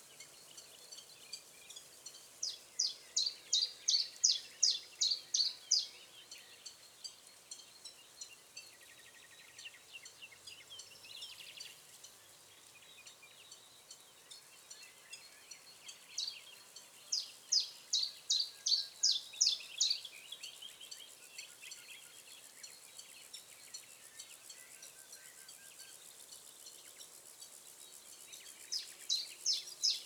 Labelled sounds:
Common Chiffchaff (Phylloscopus collybita)
- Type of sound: song